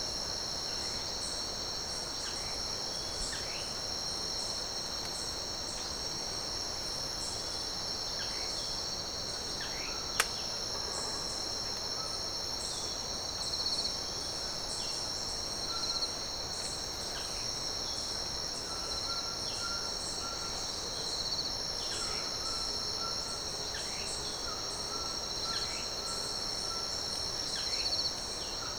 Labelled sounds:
Blue-crowned Manakin (Lepidothrix coronata)
- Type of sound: song